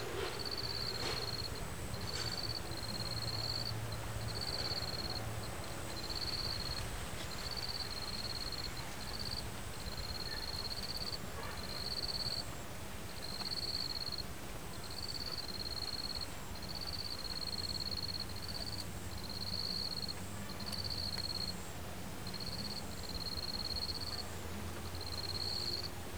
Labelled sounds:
Loxoblemmus parabolicus
- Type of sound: calling song
- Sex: male
- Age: adult
- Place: North Sumatra, Pematang Siantar, Indonesia
- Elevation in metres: 400
- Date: 1993-03-05
- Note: Filename: 0602loxo.wav; light: light; tape no.: SO1/93; filter: cut below 500 Hz; kein Beleg; im Rasen